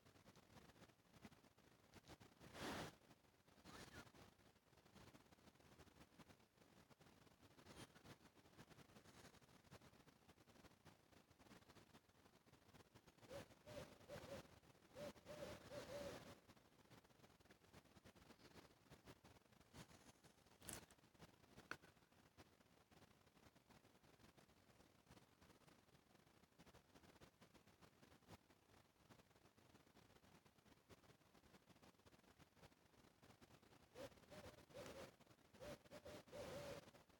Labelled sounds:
Barred Owl (Strix varia)
- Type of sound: song